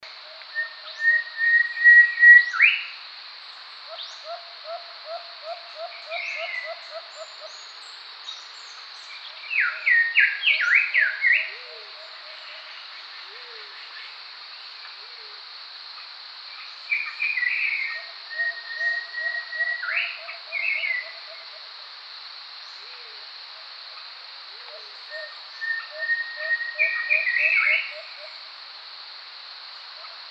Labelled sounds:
White-vented Whistler (Pachycephala homeyeri)
- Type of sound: song
- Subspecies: major
- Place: Nug-As Forest, Alcoy, Cebu, Central Visayas, Philippines
- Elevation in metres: 750
- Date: 2020-03-04 07:00